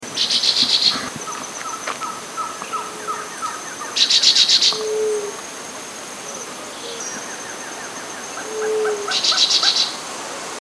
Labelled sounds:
Chestnut-bellied Euphonia (Euphonia pectoralis)
- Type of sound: call
- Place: Brazil Tuneiras do Oeste, Brazil
- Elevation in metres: 500
- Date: 2012-10-07 17:00